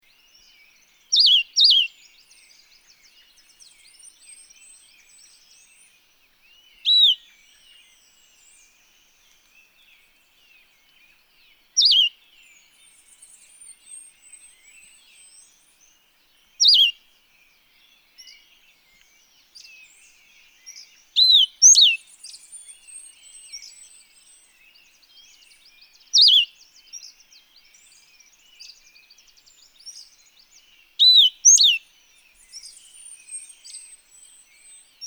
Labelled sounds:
Slaty Brushfinch (Atlapetes schistaceus)
- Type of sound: song
- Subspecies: taczanowskii
- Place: Apalla-Andamarca Road, Junin, Peru
- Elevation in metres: 2800
- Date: 2011-10-02 05:40